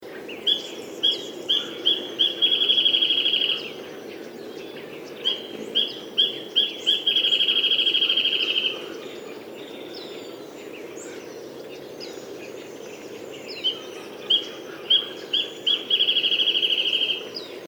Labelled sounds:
Wrentit (Chamaea fasciata)
- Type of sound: call, song
- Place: Ranlett Place, Placer County, California, United States
- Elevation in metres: 170
- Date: 2020-11-16 07:52